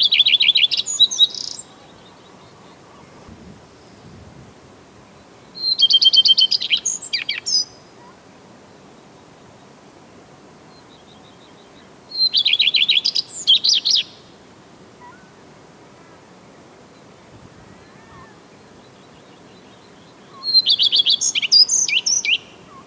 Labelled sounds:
Common Redstart (Phoenicurus phoenicurus)
- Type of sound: song